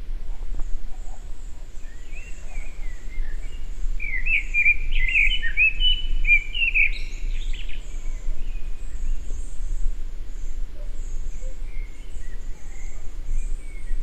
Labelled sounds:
Common Blackbird (Turdus merula)
- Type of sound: song